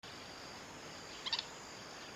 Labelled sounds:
Common Moorhen (Gallinula chloropus)
- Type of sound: call
- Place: brazo del este, sevilla, andalucía, Spain
- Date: 2015-08-01
- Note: Este ecosistema consiste en una serie de arrozales, sus canales de irrigación y algunas zonas esteparias. Sobre todo en los canales hay una gran cantidad de vegetación asociada al agua y gran diversidad de aves palustres